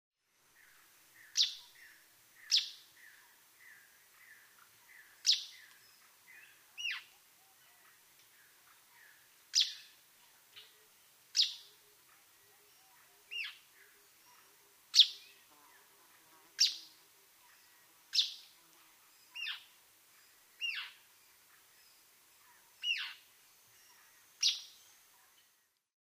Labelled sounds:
White-browed Antbird (Myrmoborus leucophrys)